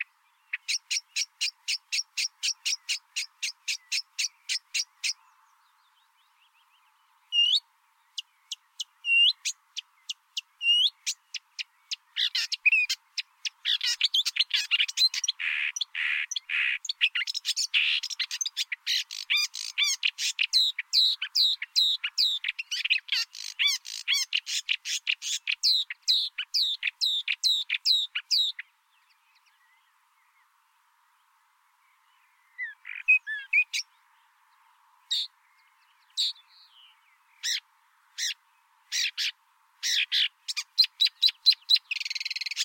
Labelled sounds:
Marsh Warbler (Acrocephalus palustris)
- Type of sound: song